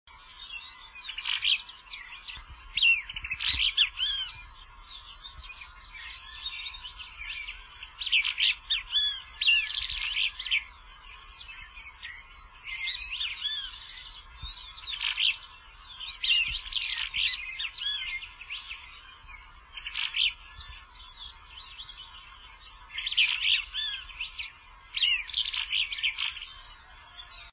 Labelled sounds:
Small-billed Elaenia (Elaenia parvirostris)
- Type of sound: call, song
- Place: Las Lajas, Catamarca, Argentina
- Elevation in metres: 1250
- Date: 2005-11-20 9:15
- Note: a territorial pair